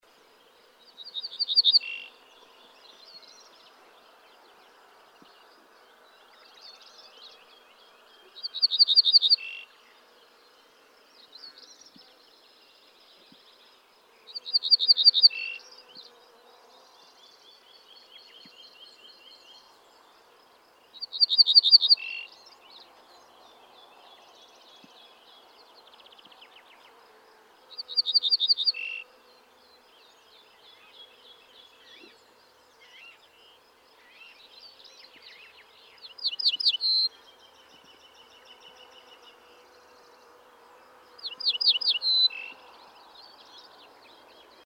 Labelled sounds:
Ortolan Bunting (Emberiza hortulana)
- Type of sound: song
- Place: Guixers, El Solsonès, Catalunya, Spain
- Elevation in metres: 1300
- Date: 2019-06-16 10:00